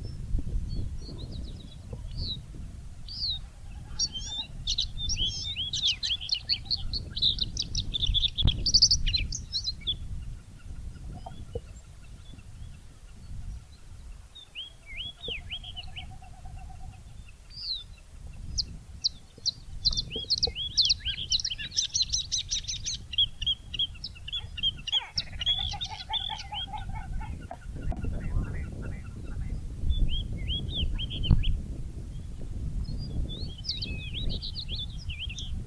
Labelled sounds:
Bluethroat (Luscinia svecica)
- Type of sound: song